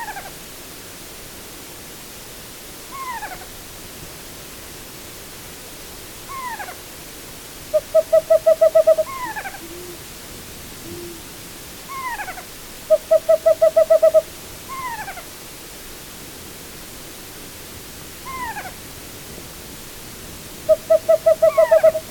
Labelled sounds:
Western Screech Owl (Megascops kennicottii)